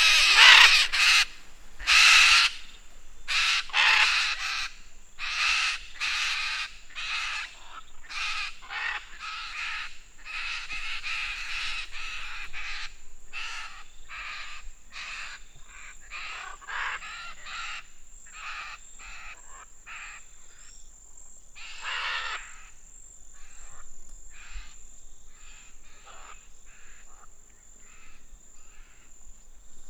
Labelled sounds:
Scarlet Macaw (Ara macao)
- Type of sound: call, flight call, song
- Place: Cerro Azúl, Serranía de la Lindosa, San José Del Guaviare, Guaviare, Colombia
- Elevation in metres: 220
- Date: 2016-10-23 09:00
- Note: Cantos gradabos en bordes de bosque y potreros con poca vegetación